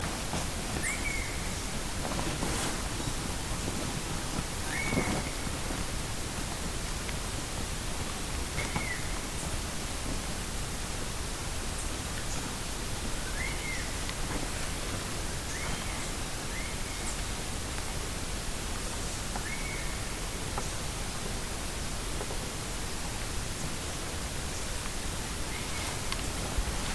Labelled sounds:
Black Hawk-Eagle (Spizaetus tyrannus)
- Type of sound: call, song
- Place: Reserva Biológica do Aguaí, Nova Veneza, Santa Catarina, Brazil
- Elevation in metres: 440
- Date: 2013-06-28 14:30
- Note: Flying. Distance to mic. c. 100 m